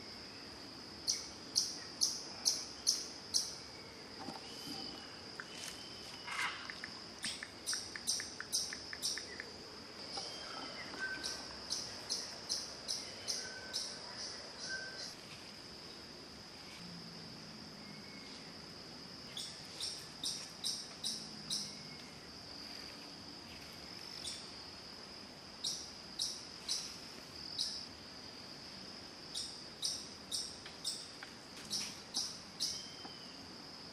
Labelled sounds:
Zimmer's Flatbill (Tolmomyias assimilis)
- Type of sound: call
- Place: Trilha do rio - Flona de Carajás - Parauapebas, Pará, Brazil
- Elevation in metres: 150
- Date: 2023-09-07 8:26